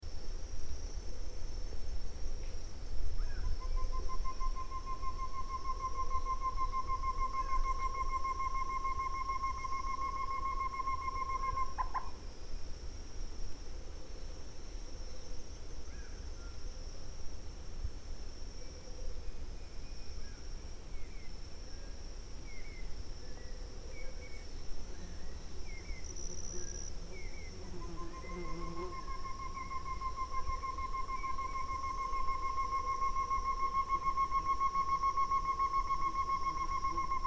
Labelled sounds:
Short-tailed Antthrush (Chamaeza campanisona)
- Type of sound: song
- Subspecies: tshororo
- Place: Forestal Belga (Cruce Caballero), San Pedro, Misiones, Argentina
- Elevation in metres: 420
- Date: 2019-10-19 10:00
- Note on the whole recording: BLL535-48 "AVES ARGENTINAS/AOP Inventario Fauna"